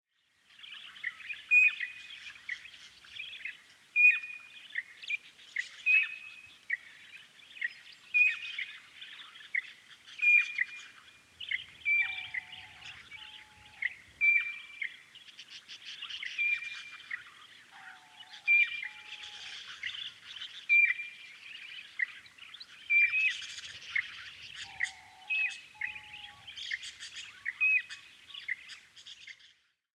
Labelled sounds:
Red-backed Kingfisher (Todiramphus pyrrhopygius)
- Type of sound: song
- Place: Sturt NP, Olive Downs area, New South Wales, Australia
- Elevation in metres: 190
- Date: 2020-08-27 07:00